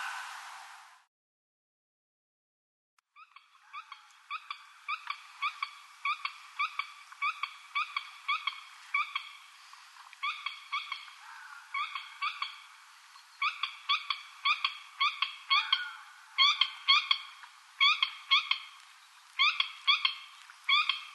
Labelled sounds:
Common Moorhen (Gallinula chloropus)